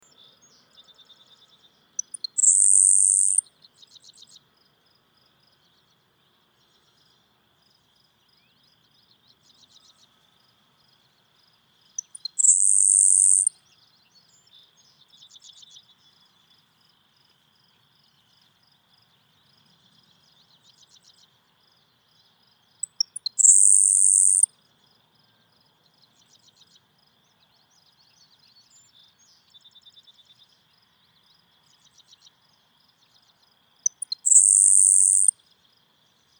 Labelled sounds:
Grasshopper Sparrow (Ammodramus savannarum)
- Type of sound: song
- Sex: male
- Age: adult
- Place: Prairie Green, Kane County, Illinois, United States
- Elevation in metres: 220
- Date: 2021-07-18 06:26
- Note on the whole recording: Perched in a dead shrub approximately 0.5m above ground. Same individual as XC666427, which was recorded a few days later